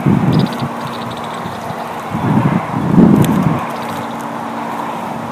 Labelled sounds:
Smith's Longspur (Calcarius pictus)
- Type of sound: call, flight call
- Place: Jacksonville, Morgan County, Illinois, United States
- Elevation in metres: 190
- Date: 2015-03-19 07:30
- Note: Recording amplified in Audacity. No filtering or shorting intervals between call notes. Feeding in short grass. When flushed they made these call notes. Smaller group of maybe 15-20 individuals from flock of 50. Still in winter plumage, although one or two birds were starting to get orangish color on chest. Overcast day. ~40 degrees F